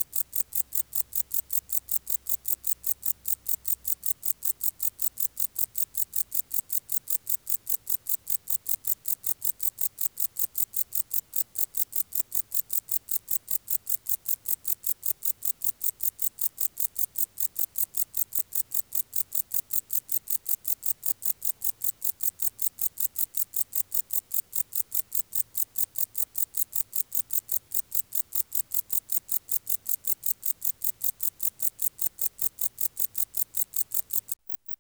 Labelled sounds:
Bog Bush-cricket (Metrioptera brachyptera)
- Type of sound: calling song